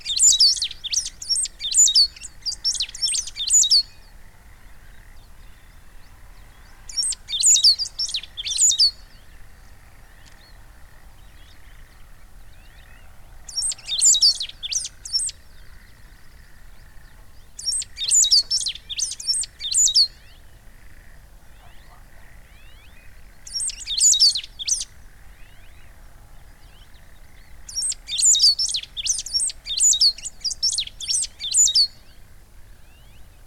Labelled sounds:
Pampa Finch (Embernagra platensis)
- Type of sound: song